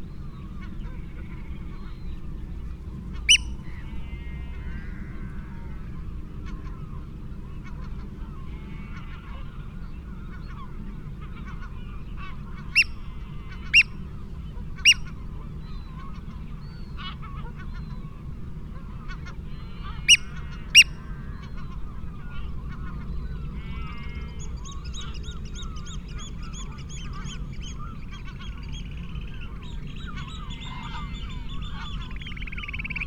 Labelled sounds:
Eurasian Oystercatcher (Haematopus ostralegus)